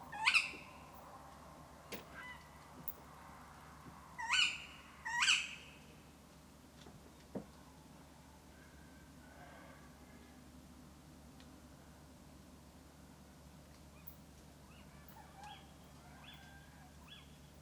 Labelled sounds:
Tawny Owl (Strix aluco)
- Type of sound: call